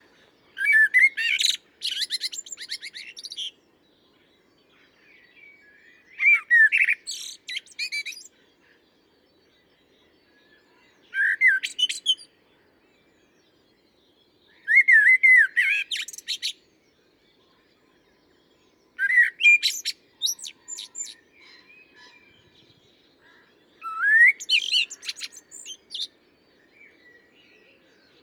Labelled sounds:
Common Blackbird (Turdus merula)
- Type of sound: song
- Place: near Moor Monkton, North Yorkshire, England, United Kingdom
- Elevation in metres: 10
- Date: 2021-04-11 05:40